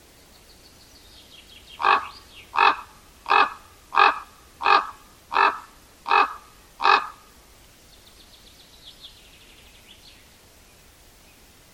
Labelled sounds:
Northern Raven (Corvus corax)
- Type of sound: call